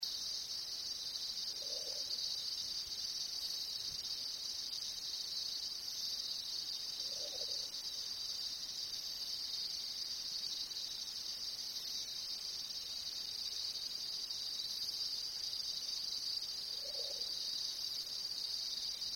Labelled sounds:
Crested Owl (Lophostrix cristata)
- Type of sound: call
- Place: El Chorogo, Puerto Armuelles, Chiriquí, Panama
- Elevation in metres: 300
- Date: 2011-03-08 01:30